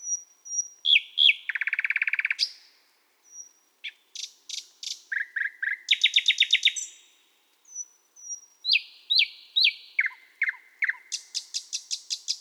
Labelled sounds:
Common Nightingale (Luscinia megarhynchos)
- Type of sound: song